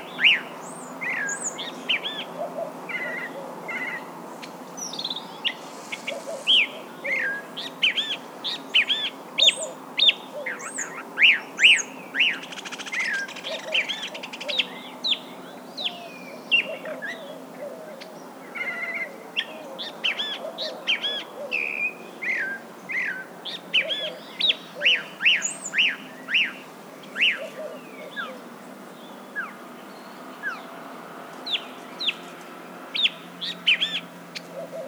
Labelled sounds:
Ocellated Thrasher (Toxostoma ocellatum)
- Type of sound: song